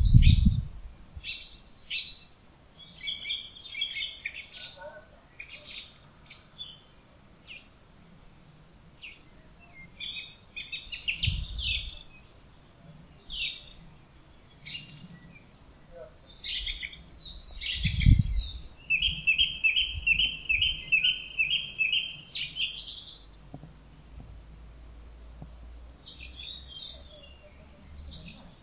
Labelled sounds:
Song Thrush (Turdus philomelos)
- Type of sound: bird